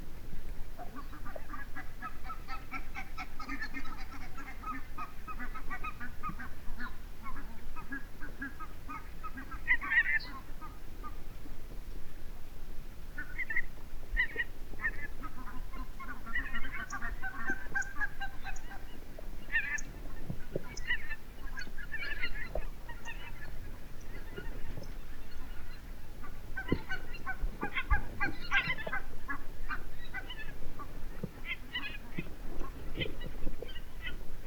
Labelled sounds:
Barnacle Goose (Branta leucopsis)
- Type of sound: call
- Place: Havelland (near Havelaue), Brandenburg, Germany
- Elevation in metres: 20
- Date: 2018-03-10 13:00